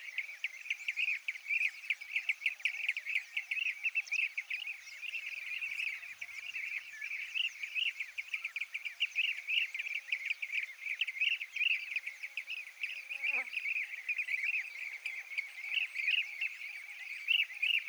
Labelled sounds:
Blue-cheeked Bee-eater (Merops persicus)
- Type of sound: call